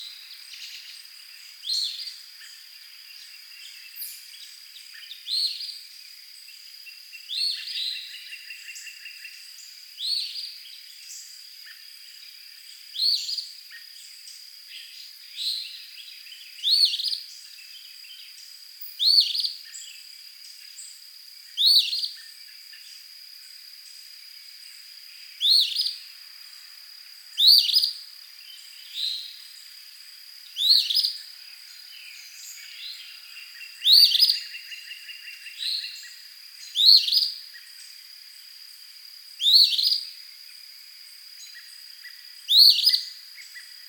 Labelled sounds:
Eastern Phoebe (Sayornis phoebe)
- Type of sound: song
- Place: Hendrix Habitat - Fairview, Williamson County, Tennessee, United States
- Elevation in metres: 260
- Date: 2020-06-22 06:30
- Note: Recorded unattended using AudioMoth